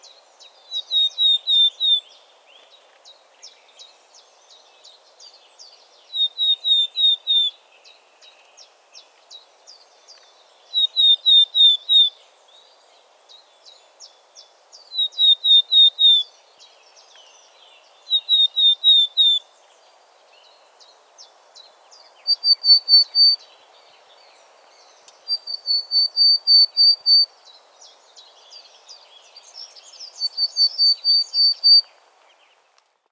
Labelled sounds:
Willow Tit (Poecile montanus)
- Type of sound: song
- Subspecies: montanus
- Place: Hütten, Horgen, Zürich, Switzerland
- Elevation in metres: 1200
- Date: 2021-03-31 07:00
- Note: same as XC634551